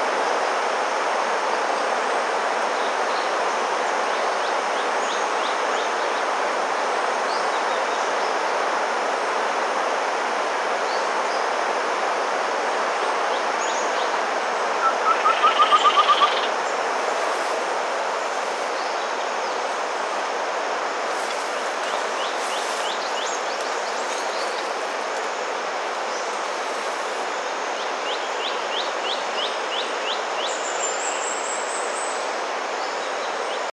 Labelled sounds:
Crescent-chested Babbler (Cyanoderma melanothorax)
- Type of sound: song